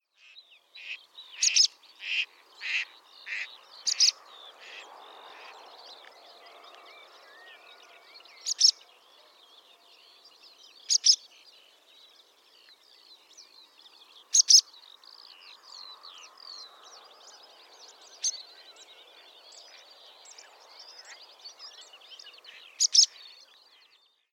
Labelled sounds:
Barn Swallow (Hirundo rustica)
- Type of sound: flight call
- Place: Arrondissement des Sables-d'Olonne (near Notre-Dame-de-Monts), Vendée, Pays de la Loire, La Croix Givrand, France
- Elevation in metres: 0
- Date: 2021-05-07 08:22